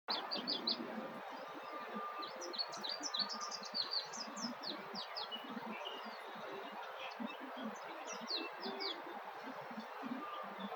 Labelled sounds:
Pallas's Leaf Warbler (Phylloscopus proregulus)
- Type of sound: song
- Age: adult
- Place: Shanghai, Shang Hai Shi, China
- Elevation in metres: 10
- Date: 2021-04-03 11:10